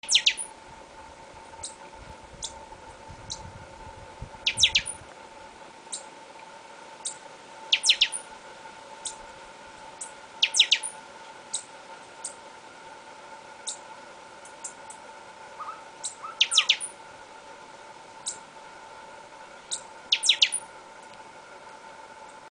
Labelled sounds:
Buffy-fronted Seedeater (Sporophila frontalis)
- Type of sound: song
- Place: Brazil RPPN Prima Luna, Nova Trento, Santa Catarina, Brazil
- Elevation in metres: 1100
- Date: 2010-11-01 10:45